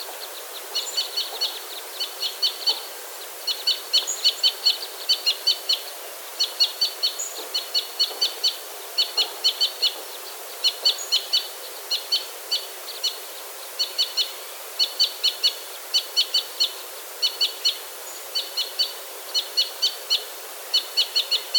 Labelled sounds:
Red Crossbill (Loxia curvirostra)
- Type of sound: call
- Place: Raccoon Pt Rd, Orcas Island, San Juan County, Washington, United States
- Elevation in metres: 100
- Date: 2020-08-08 09:00
- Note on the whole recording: bird calling from treetop for extended period, toop calls